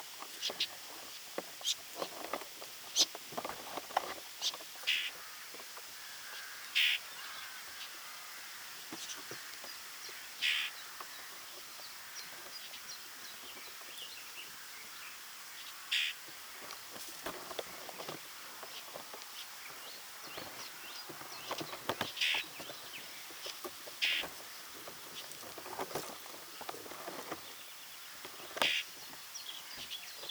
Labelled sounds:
Common Whitethroat (Curruca communis)
- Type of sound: alarm call, call
- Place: Tähtvere Parish, Tartu maakond, Estonia
- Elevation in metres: 30
- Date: 2020-07-05 05:00